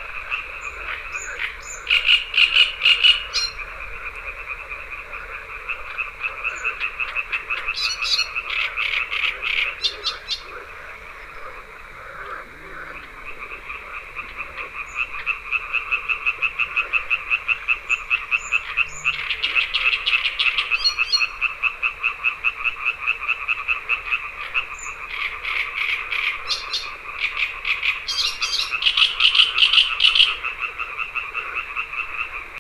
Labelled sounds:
Great Reed Warbler (Acrocephalus arundinaceus)
- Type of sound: song